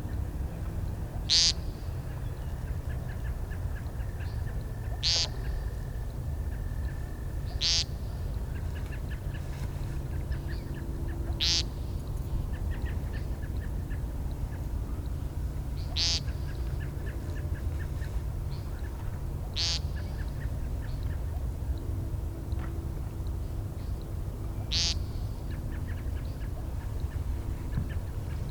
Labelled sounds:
American Woodcock (Scolopax minor)